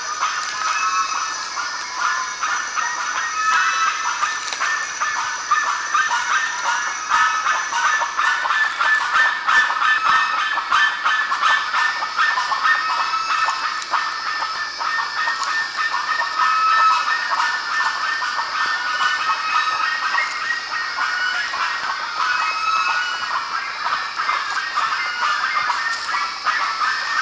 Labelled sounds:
Cauca Guan (Penelope perspicax)
- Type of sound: alarm call